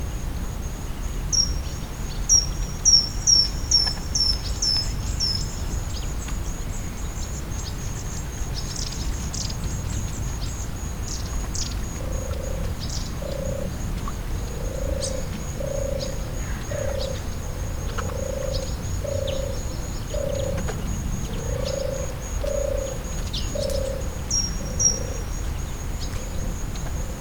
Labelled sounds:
Short-toed Treecreeper (Certhia brachydactyla)
- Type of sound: call
- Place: Mata Nacional das Dunas de Vila Real de Santo António (near Vila Real de Santo António), Vila Real de Santo António, Faro, Portugal
- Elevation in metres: 0
- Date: 2019-06-28 11:08
- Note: Recorder: Zoom H1n. Editing: Audacity (High-pass filter 250Hz/6dB, sound normalized to -3dB). You can hear the beating sound of "Apus apus"